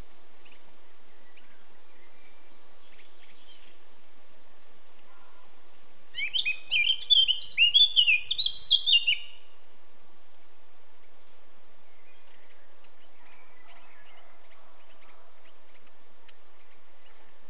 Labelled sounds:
Eurasian Blackcap (Sylvia atricapilla)
- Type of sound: song